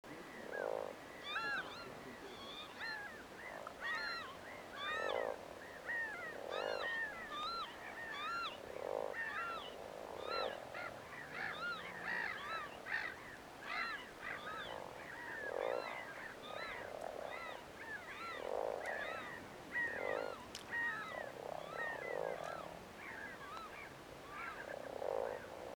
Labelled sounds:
Northern Lapwing (Vanellus vanellus)
- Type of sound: call
- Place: Popowo Koscielne, Poland
- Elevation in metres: 54
- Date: 2012-03-24 11:00